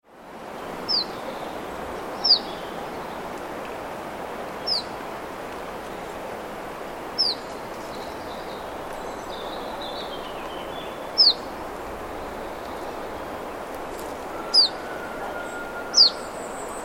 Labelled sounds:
Iberian Chiffchaff (Phylloscopus ibericus)
- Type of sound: call
- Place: Sisalde, Ames, A Coruña, Galicia, Spain
- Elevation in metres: 30
- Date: 2021-03-08 19:00